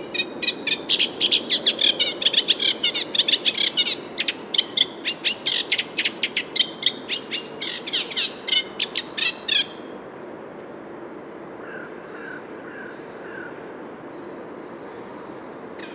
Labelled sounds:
Eurasian Reed Warbler (Acrocephalus scirpaceus)
- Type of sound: song